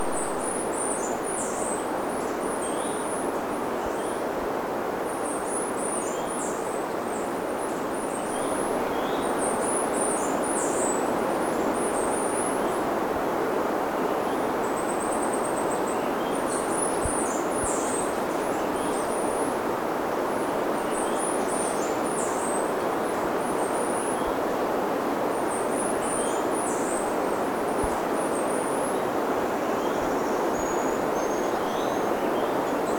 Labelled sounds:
Chestnut-capped Brushfinch (Arremon brunneinucha)
- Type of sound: song
- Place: El Incienso, Peru
- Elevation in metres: 2100
- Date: 2016-10-07 07:00